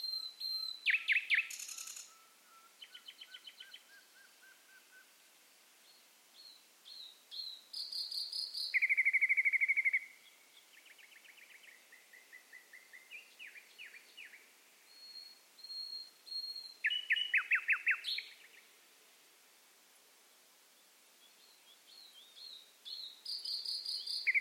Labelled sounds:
Common Nightingale (Luscinia megarhynchos)
- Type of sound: song